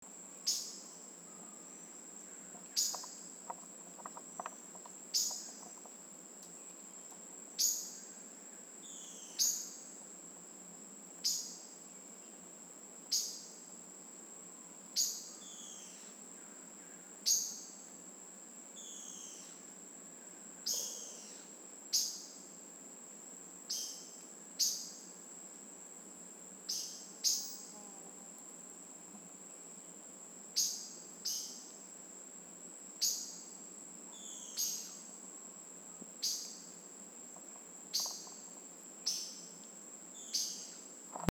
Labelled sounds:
Plain-brown Woodcreeper (Dendrocincla fuliginosa)
- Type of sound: call
- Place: Portel, state of Pará., Brazil
- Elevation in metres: 70
- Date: 2021-09-18 06:00